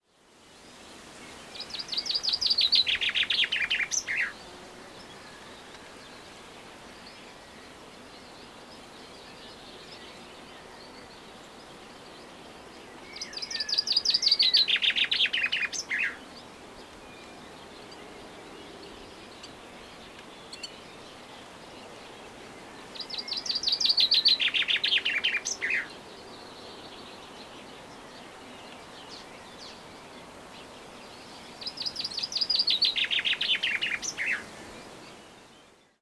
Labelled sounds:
Common Chaffinch (Fringilla coelebs)
- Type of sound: song
- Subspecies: moreletti
- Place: Furnas, S.Miguel, Açores, Portugal
- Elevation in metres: 280
- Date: 2015-07-03 15:30